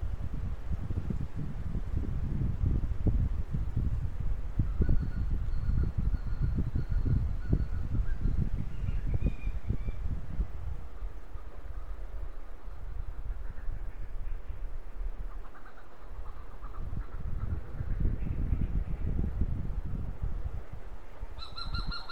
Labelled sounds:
Fluttering Shearwater (Puffinus gavia)
- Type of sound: song